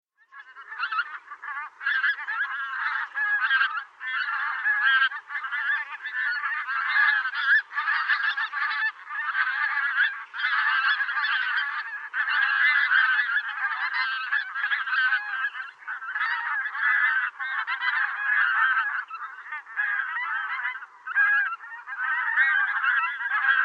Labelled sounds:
Pink-footed Goose (Anser brachyrhynchus)
- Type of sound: call
- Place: Achterhaven Zeebrugge, West-Vlaanderen, Belgium
- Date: 2007-11-04 11:00
- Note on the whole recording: Large flock, part of massive arrival of about 6000 birds